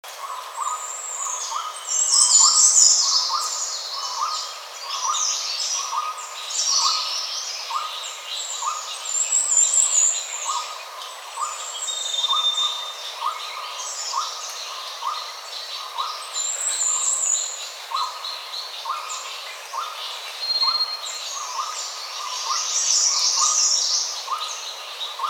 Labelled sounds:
Davison's Leaf Warbler (Phylloscopus intensior)
- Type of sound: song
- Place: KM 34.5 Trail, Doi Inthanon National Park, Thailand
- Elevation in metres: 1600
- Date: 2019-01-12 07:30